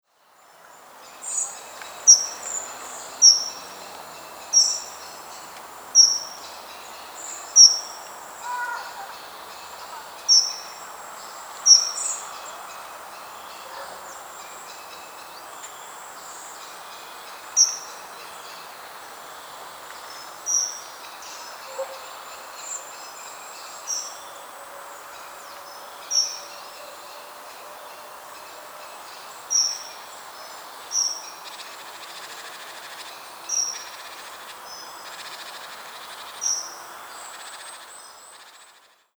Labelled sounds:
Dunnock (Prunella modularis)
- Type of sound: alarm call
- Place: Naturpark Stromberg-Heuchelberg, Baden-Württemberg, Germany
- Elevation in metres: 340
- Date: 2014-11-07